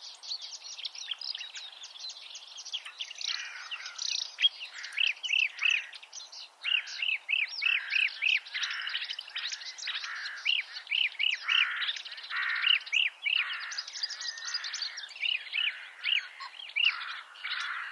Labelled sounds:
Marsh Warbler (Acrocephalus palustris)
- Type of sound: song